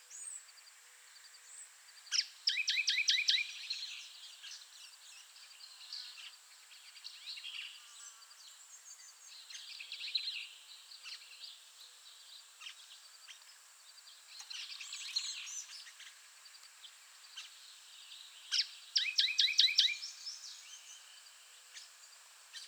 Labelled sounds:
Canyon Towhee (Melozone fusca)
- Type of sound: song